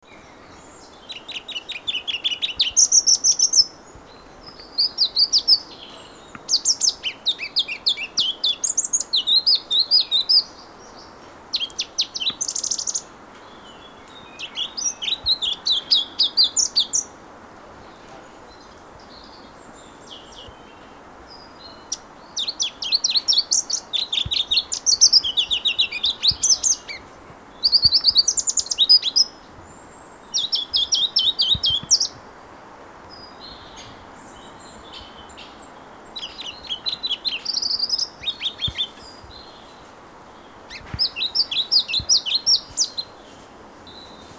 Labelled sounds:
Pallas's Leaf Warbler (Phylloscopus proregulus)
- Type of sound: song
- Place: Hilversum, Westerheide, Netherlands
- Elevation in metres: 10
- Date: 2012-04-02 15:30